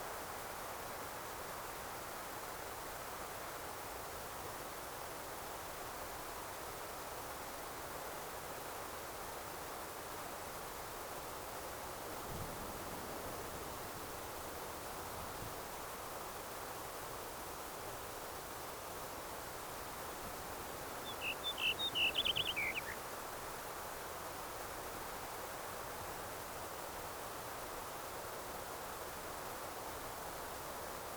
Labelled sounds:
Common Rock Thrush (Monticola saxatilis)
- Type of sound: song